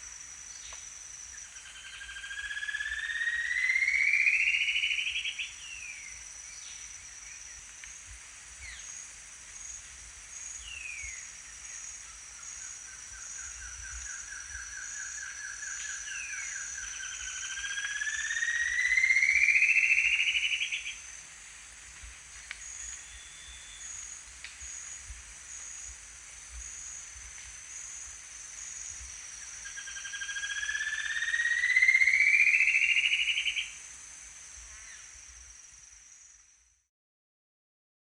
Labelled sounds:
Striped Woodcreeper (Xiphorhynchus obsoletus)
- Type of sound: song